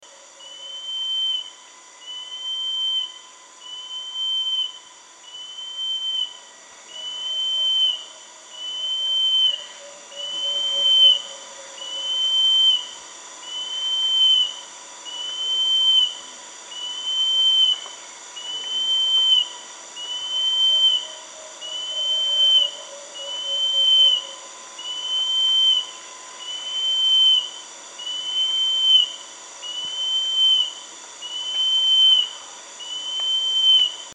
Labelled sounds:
Black-headed Tailorbird (Orthotomus nigriceps)
- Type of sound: song
- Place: Mindanao: Bislig; PICOP, Philippines
- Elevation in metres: 100
- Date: 2010-04-18
- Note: Probably same bird(s) as XC268961, XC268962